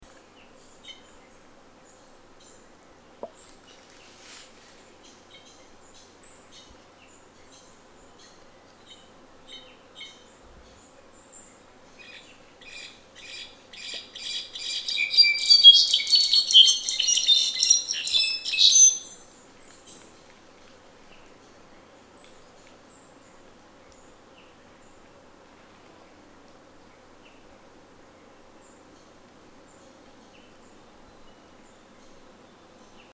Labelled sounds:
Brown-backed Solitaire (Myadestes occidentalis)
- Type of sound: song
- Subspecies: oberholseri
- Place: Quetzal Camp, El Triunfo, Chiapas, Mexico
- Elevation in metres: 2000
- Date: 2015-03-14 09:48